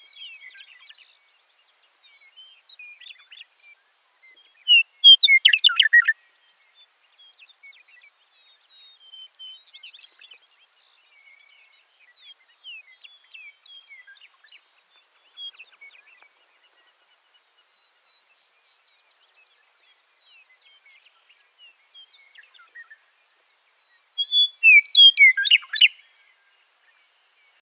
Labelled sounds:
Western Meadowlark (Sturnella neglecta)
- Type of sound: song